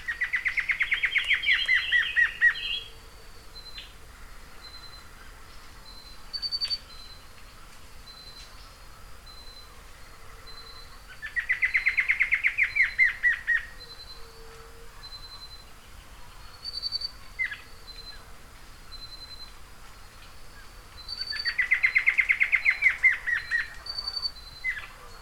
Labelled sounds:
Large-billed Antwren (Herpsilochmus longirostris)
- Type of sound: song